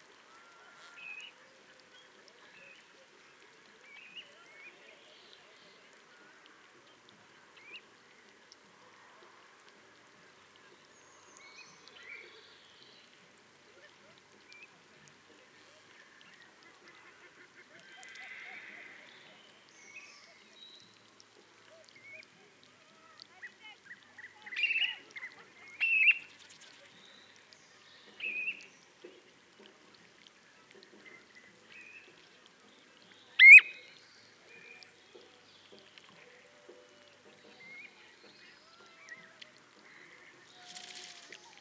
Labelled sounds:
Common Ringed Plover (Charadrius hiaticula)